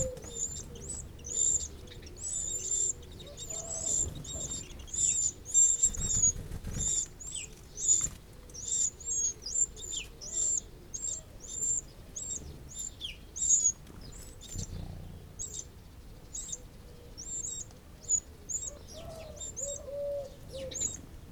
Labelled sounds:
Eurasian Wren (Troglodytes troglodytes)
- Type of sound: call